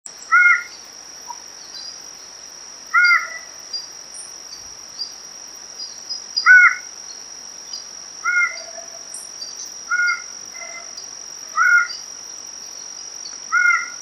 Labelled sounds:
Variable Antshrike (Thamnophilus caerulescens)
- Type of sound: call, song
- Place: Pousada Caminhos do Caracol, Canela, Rio Grande do Sul, Brazil
- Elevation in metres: 700
- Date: 2018-03-09 10:39